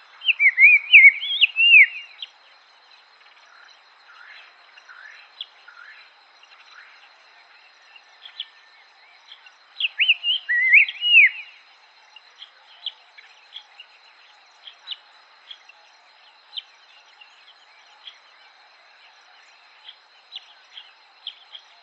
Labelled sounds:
Black-crowned Tchagra (Tchagra senegalus)
- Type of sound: song